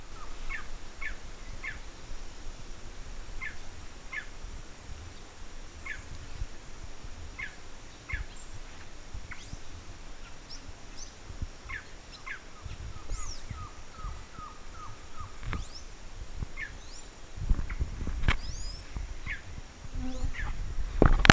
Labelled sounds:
Southern White-fringed Antwren (Formicivora grisea)
- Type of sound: call
- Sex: male
- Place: Caetité, state of Bahia, 5 Km south from Brejinho das Ametistas, Brazil
- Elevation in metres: 950
- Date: 2013-10-08 12:30